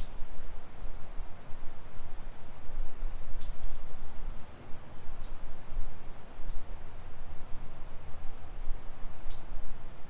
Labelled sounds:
Northern Waterthrush (Parkesia noveboracensis)
- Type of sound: call